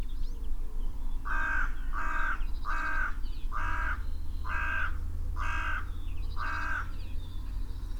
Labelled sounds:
Carrion Crow (Corvus corone)
- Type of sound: call
- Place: Great Britain, Dorset, England, United Kingdom
- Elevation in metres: 60
- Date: 2021-04-21 06:00